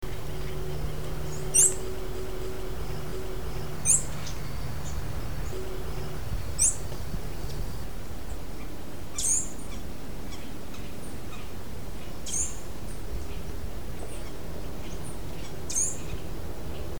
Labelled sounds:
Swallow Tanager (Tersina viridis)
- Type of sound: call
- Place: Parque Ecológico Colônia Mineira, Apucarana - PR, Brazil
- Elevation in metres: 550
- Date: 2010-04-07 11:55